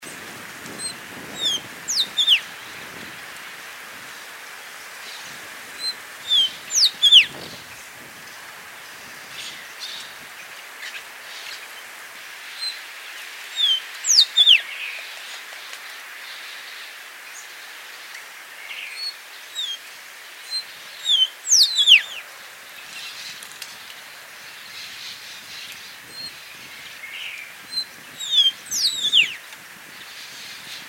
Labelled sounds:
Vermilion Cardinal (Cardinalis phoeniceus)
- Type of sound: song
- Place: Venezuela 20km south of Coro, Falcón, Venezuela
- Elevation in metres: 60
- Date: 2006-08-07 18:30